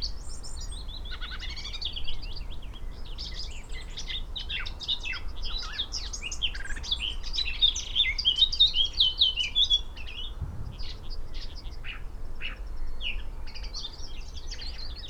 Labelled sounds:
Eurasian Blackcap (Sylvia atricapilla)
- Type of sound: song